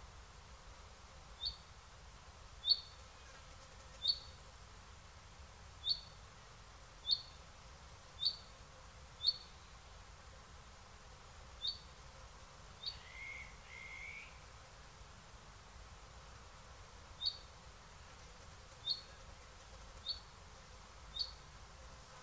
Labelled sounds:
Common Chaffinch (Fringilla coelebs)
- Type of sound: call